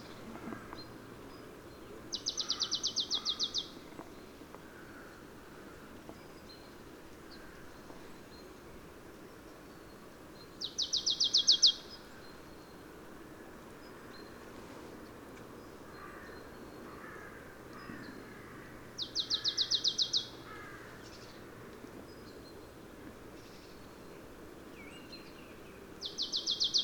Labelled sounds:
Marsh Tit (Poecile palustris)
- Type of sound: song